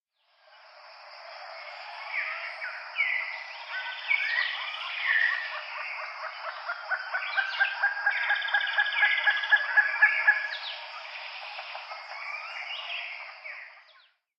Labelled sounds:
Grey-headed Kite (Leptodon cayanensis)
- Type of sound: call
- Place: Casa Maria, Carabobo, Venezuela
- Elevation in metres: 700
- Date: 2007-07-24 08:00
- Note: ID certainty 100%. (Archiv. tape 510 side A track 37 seq. A)